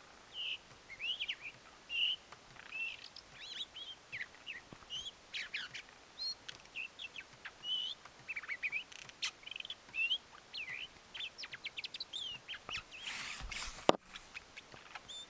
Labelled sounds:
Ant-eating Chat (Myrmecocichla formicivora)
- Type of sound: call